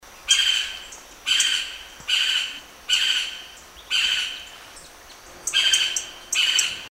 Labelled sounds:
Velasquez's Woodpecker (Melanerpes santacruzi)
- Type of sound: call, drumming
- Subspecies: santacruzi
- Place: Guatemala Finca Las Nubes, Guatemala
- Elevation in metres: 1200
- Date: 2013-03-07 11:30